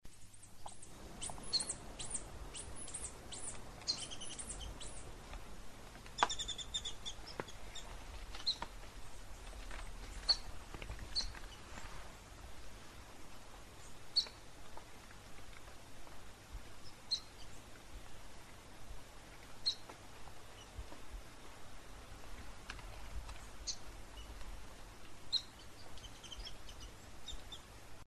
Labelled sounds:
Orange-banded Flycatcher (Nephelomyias lintoni)
- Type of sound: call
- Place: Reserva Tapichalaca, Valladolid, Zamora-Chinchipe, Ecuador
- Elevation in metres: 2600
- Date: 2005-12-22 10:00